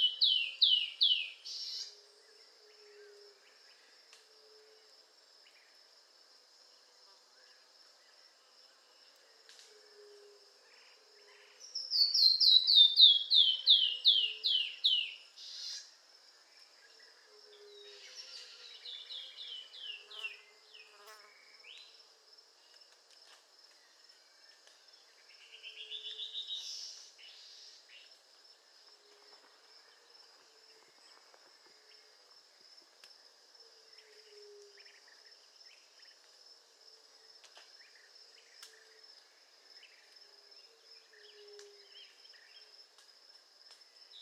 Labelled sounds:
Canyon Wren (Catherpes mexicanus)